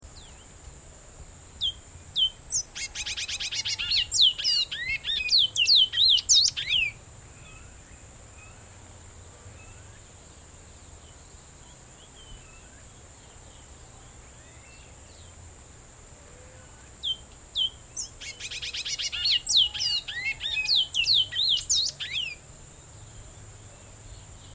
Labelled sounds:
Large-billed Seed Finch (Sporophila crassirostris)
- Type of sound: song
- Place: El Real, Darien Province, Panama
- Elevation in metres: 100
- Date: 2010-07-10 9:00
- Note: Probably the first audio of this species from North America